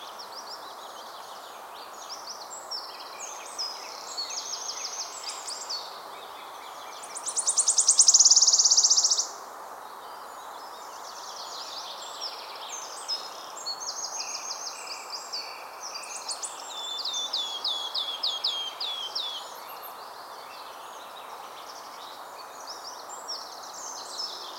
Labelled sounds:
Wood Warbler (Phylloscopus sibilatrix)
- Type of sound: song